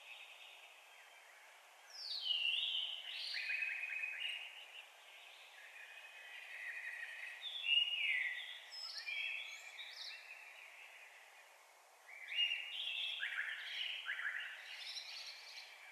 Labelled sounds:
Chinese Blackbird (Turdus mandarinus)